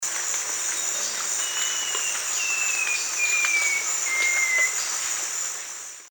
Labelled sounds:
Long-tailed Woodcreeper (Deconychura longicauda)
- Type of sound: song
- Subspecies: pallida
- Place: Humaitá, AM. Sítio Boa Fé, Brazil
- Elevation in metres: 80
- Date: 2003-03-31 09:23